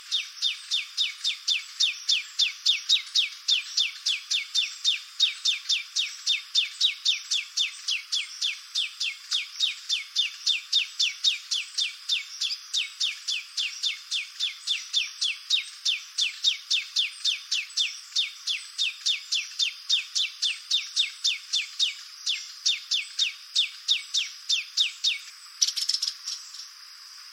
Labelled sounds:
Rufous-winged Sunbird (Cinnyris rufipennis)
- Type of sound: song, territorial song
- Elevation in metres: 1700
- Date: 2012-02-13 10:57